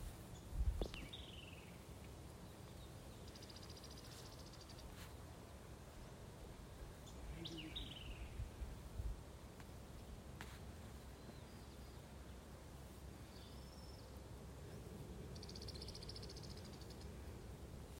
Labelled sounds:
White-eyed Vireo (Vireo griseus)
- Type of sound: call, song
- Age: adult
- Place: Ucluelet, Alberni-Clayoquot, British Columbia, Canada
- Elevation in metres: 30
- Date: 2023-06-04 07:00